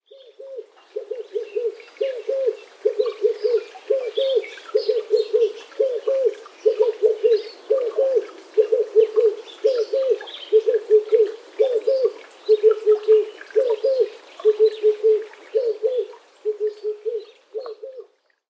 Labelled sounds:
Red-eyed Dove (Streptopelia semitorquata)
- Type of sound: call
- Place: City of Matlosana (near Klerksdorp), Southern DC, North West, South Africa
- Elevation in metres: 1300
- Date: 2020-02-22 07:00